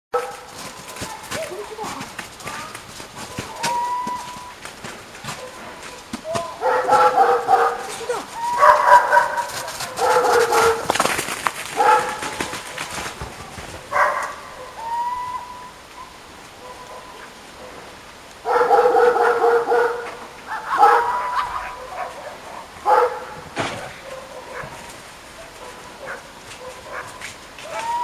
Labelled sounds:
Little Owl (Athene noctua)
- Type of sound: song
- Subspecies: indigena
- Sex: male
- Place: Toky, Pidvolochys'kyi district, Ternopil's'ka oblast, Ukraine
- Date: 2017-02-18 18:55
- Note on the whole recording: singing male; bird perched on an electric pole, a few houses from my house; on another street